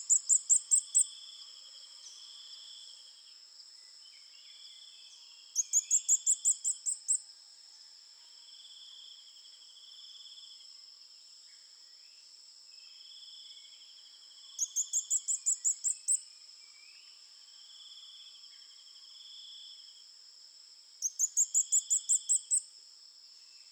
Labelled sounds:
Orange-bellied Flowerpecker (Dicaeum trigonostigma)
- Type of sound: song